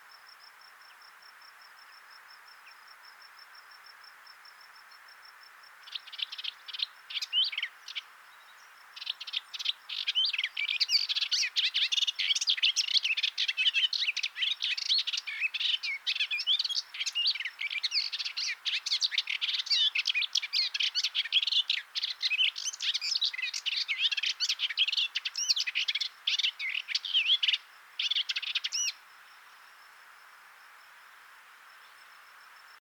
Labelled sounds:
Melodious Warbler (Hippolais polyglotta)
- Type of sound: song